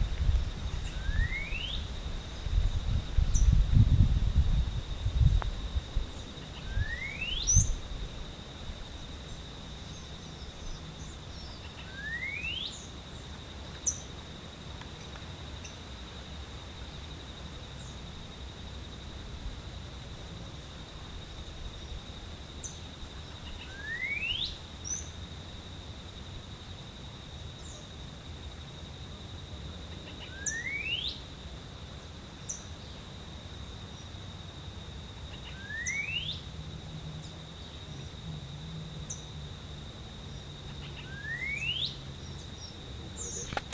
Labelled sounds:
Black-winged Saltator (Saltator atripennis)
- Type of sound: song